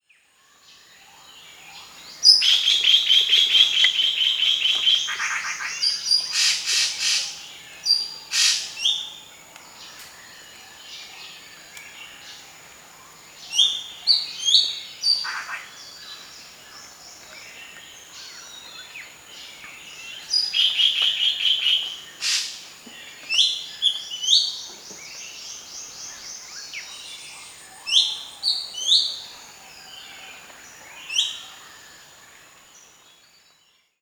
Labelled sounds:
Ashy Drongo (Dicrurus leucophaeus)
- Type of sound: song
- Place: Khlong Mon Substation, Khlong Saeng Wildlife Sanctuary, Suratthani Province, Thailand
- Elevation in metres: 130
- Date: 2016-03-12 06:55
- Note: Dark morphed individual